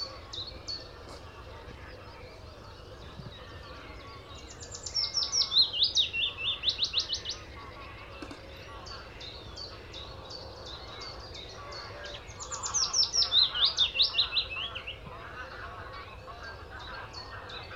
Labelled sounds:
Willow Warbler (Phylloscopus trochilus)
- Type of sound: song